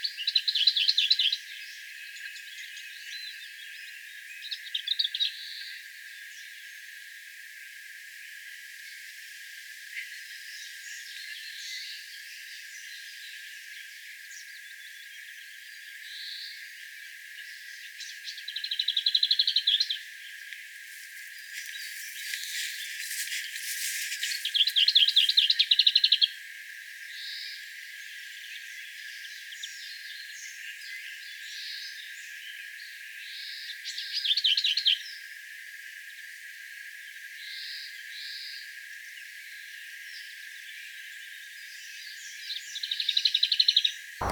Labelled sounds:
Lesser Whitethroat (Curruca curruca)
- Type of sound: song